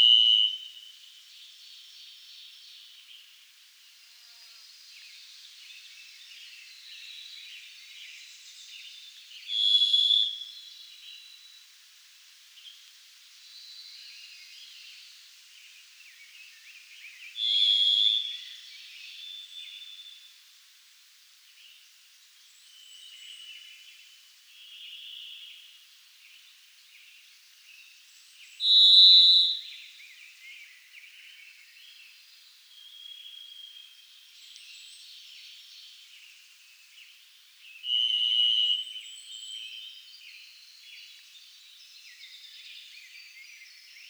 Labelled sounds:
Varied Thrush (Ixoreus naevius)
- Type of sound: song